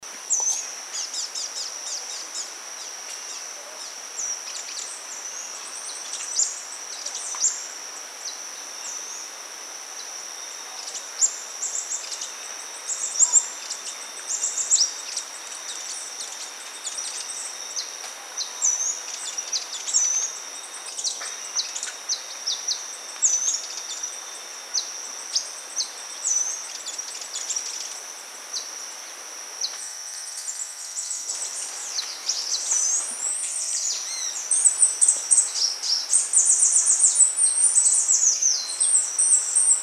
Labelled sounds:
Purple-throated Sunbird (Leptocoma sperata)
- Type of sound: song
- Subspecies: trochilus
- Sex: male
- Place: Near waterfall trail, Samar National Park, Eastern Visayas, Philippines
- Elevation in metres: 190
- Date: 2020-02-22 10:08